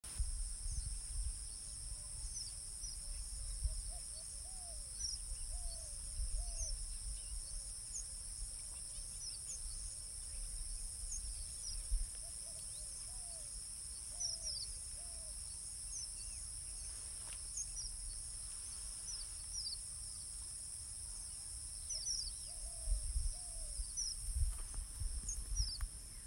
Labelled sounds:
Red Avadavat (Amandava amandava)
- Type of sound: song
- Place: Kurma Tea Estate, Sylhet Division, Bangladesh
- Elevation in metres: 40
- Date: 2018-11-19 10:00